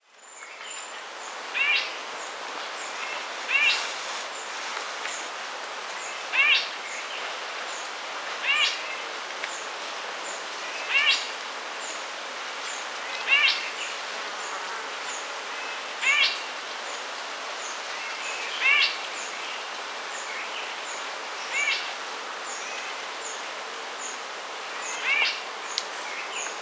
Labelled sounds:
Grey-eyed Bulbul (Iole propinqua)
- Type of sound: song
- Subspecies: propinqua
- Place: Huay Laeng Royal Project, Wiang Kaen District, Chiang Rai, Thailand
- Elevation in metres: 950
- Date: 2023-02-11 13:14